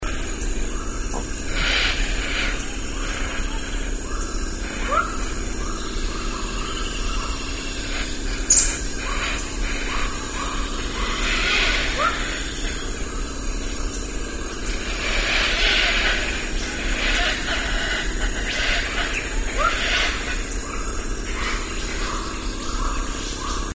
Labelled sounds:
Black Hornbill (Anthracoceros malayanus)
- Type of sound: call, dusk calls
- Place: Johor, Panti Forest Reserve, Ridge Trail, Malaysia
- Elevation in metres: 65
- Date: 2010-10-23 18:10